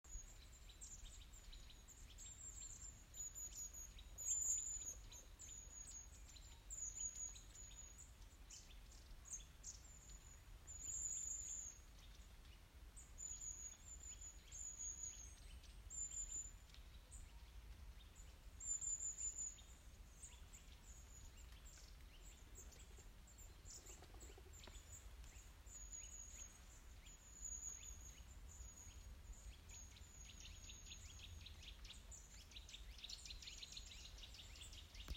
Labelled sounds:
Long-tailed Tit (Aegithalos caudatus)
- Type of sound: call
- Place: Uppsala, Uppsala län, Sweden
- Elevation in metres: 20
- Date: 2019-10-18 09:00